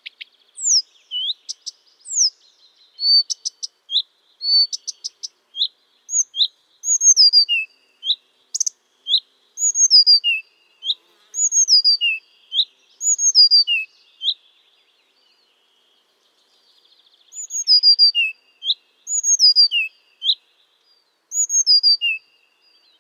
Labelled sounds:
Blyth's Reed Warbler (Acrocephalus dumetorum)
- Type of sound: song